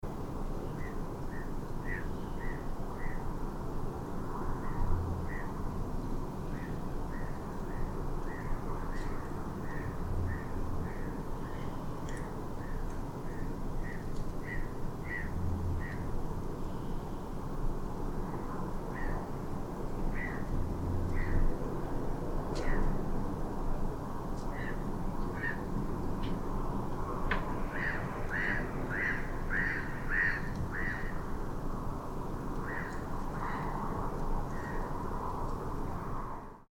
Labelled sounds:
Black-headed Gull (Chroicocephalus ridibundus)
- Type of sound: nocturnal flight call
- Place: Pihlajamäki, Helsinki, Uusimaa, Finland
- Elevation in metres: 40
- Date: 2021-04-20 00:45